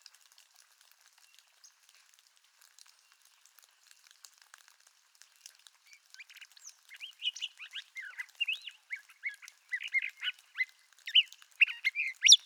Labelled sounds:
Curve-billed Thrasher (Toxostoma curvirostre)
- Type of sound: song